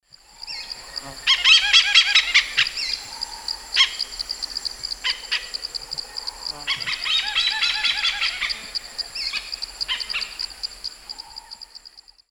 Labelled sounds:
Oriental Pied Hornbill (Anthracoceros albirostris)
- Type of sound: song
- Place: Song Thai (Maharaj), Thung Yai Naresuan Wildlife Sanctuary, Thailand
- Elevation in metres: 480
- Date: 2015-04-13 18:15